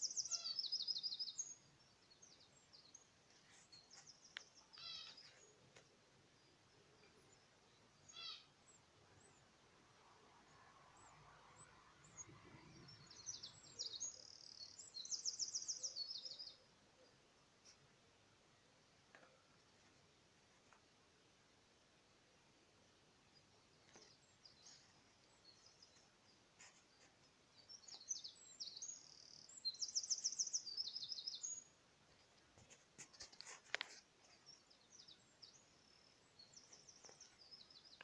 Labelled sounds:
Eurasian Wren (Troglodytes troglodytes)